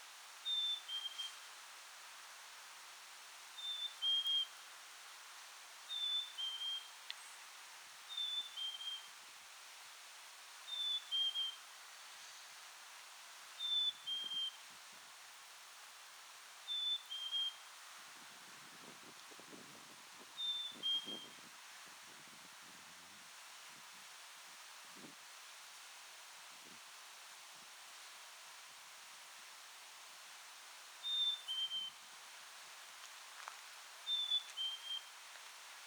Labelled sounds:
Black-capped Chickadee (Poecile atricapillus)
- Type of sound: song